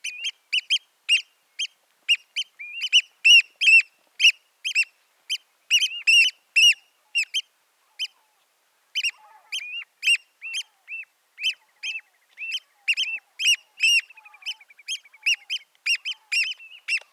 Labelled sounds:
Eurasian Oystercatcher (Haematopus ostralegus)